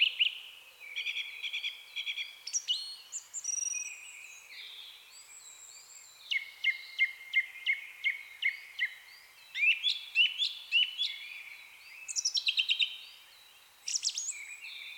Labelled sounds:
Song Thrush (Turdus philomelos)
- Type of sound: song